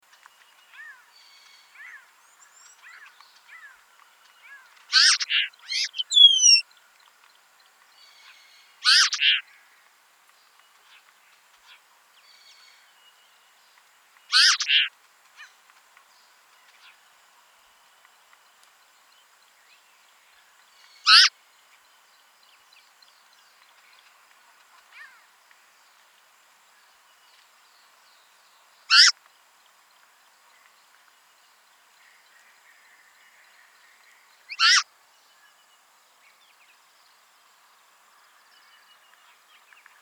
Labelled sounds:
Bushveld Pipit (Anthus caffer)
- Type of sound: song
- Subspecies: caffer
- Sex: male
- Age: adult
- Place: Madibeng (near Klipvoor), Bojanala, North West, South Africa
- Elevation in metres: 950
- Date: 2014-09-21 08:30